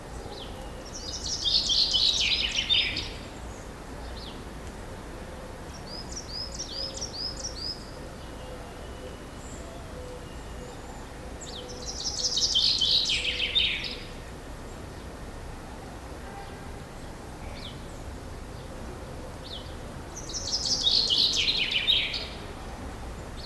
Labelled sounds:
Common Chaffinch (Fringilla coelebs)
- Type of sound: call
- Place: Târgu Mureș, Municipiul Târgu - Mureș, Județul Mureș, Romania
- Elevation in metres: 320
- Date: 2022-03-26 08:56